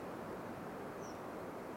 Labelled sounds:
Tree Pipit (Anthus trivialis)
- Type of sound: call, flight call, nocturnal flight call
- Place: Filey, North Yorkshire, England, United Kingdom
- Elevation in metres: 40
- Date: 2020-08-30 04:03